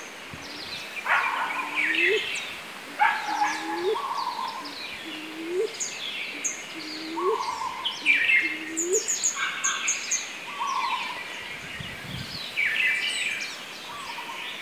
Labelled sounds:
Malagasy Turtle Dove (Nesoenas picturatus)
- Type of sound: song